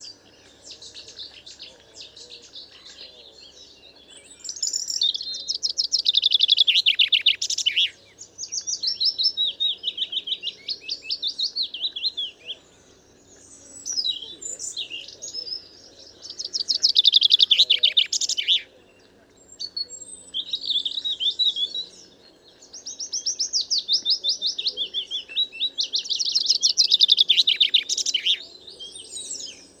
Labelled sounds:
Common Chaffinch (Fringilla coelebs)
- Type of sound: song
- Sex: male
- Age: adult
- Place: RSPB Ham Wall, Somerset, England, United Kingdom
- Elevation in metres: 0
- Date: 2023-05-17 10:06
- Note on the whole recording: Normalised to -3db